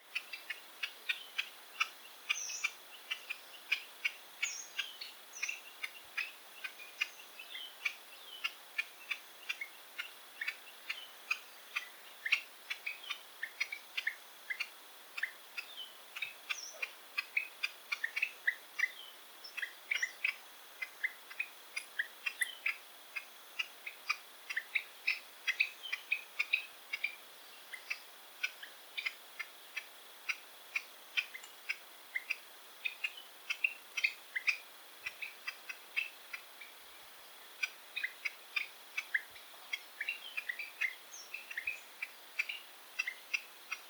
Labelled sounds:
Radde's Warbler (Phylloscopus schwarzi)
- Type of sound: call
- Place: Naka - Phapoungkham, Vientiane Province, Laos
- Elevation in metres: 280
- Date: 2021-01-09 07:30
- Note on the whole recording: 2-3 birds calling from dense low vegetation in understory of plantation